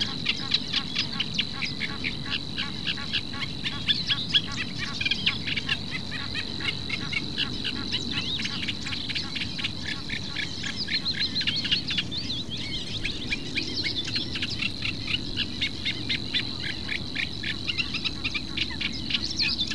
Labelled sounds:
Eurasian Reed Warbler (Acrocephalus scirpaceus)
- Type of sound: song